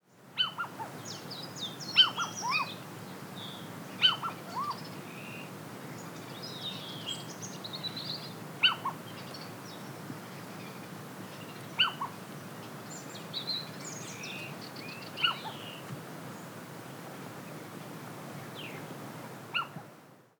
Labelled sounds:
Little Owl (Athene noctua)
- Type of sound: call
- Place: PN Ria Formosa, Lacém, Tavira, Faro, Portugal
- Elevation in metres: 0
- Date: 2021-10-16 09:37